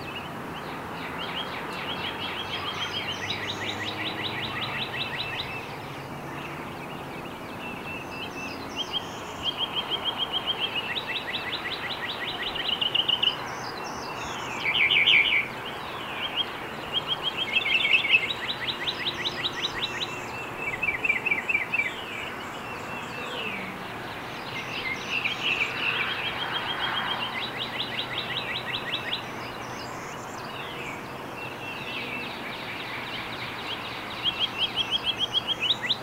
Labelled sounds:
Northern Cardinal (Cardinalis cardinalis)
- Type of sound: song